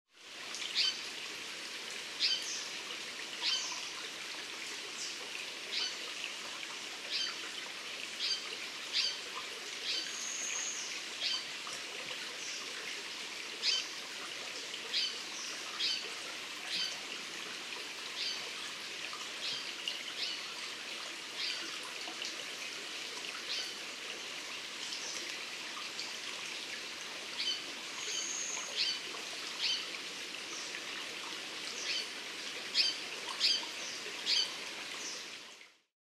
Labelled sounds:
Green Hermit (Phaethornis guy)
- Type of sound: song
- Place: Altos del Maria area, Panama
- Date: 2015-02-26 8:00